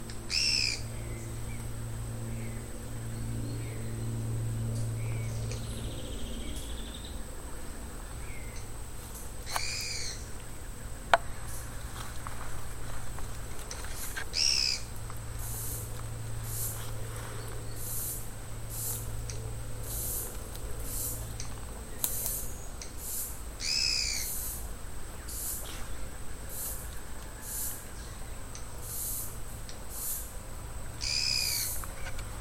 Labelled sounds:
Pale-eyed Pygmy Tyrant (Atalotriccus pilaris)
- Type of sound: song
- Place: RN La Palmita, Colombia
- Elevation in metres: 160
- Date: 2018-05-11 09:00